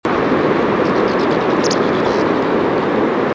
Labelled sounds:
White Wagtail (Motacilla alba)
- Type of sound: call
- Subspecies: alba
- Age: adult
- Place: Baile na Cille, Cataibh, Na Gaidhealtachd, Scotland, United Kingdom
- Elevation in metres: 30
- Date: 2021-05-16 20:12
- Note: Single call of a migrant feeding on a beach